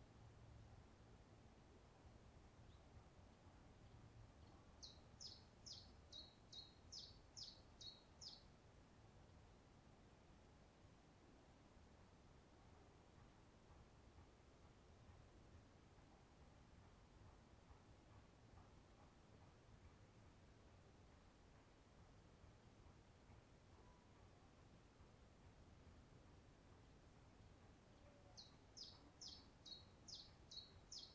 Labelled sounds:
Common Chiffchaff (Phylloscopus collybita)